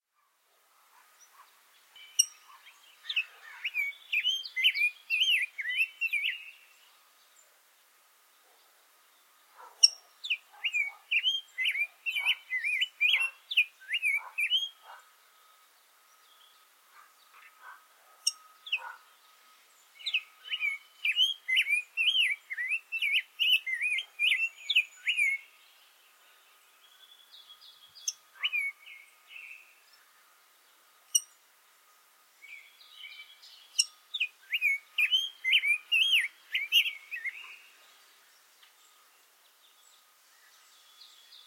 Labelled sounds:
Rose-breasted Grosbeak (Pheucticus ludovicianus)
- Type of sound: call, song
- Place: Logan, Cache County, Utah, United States
- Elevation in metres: 1400
- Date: 2013-05-16 09:38
- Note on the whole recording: Vagrant, out of expected range. eBird checklist